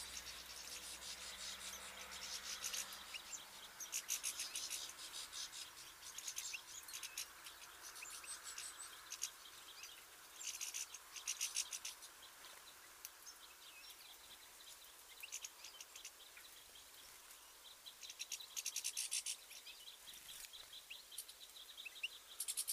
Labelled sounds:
European Goldfinch (Carduelis carduelis)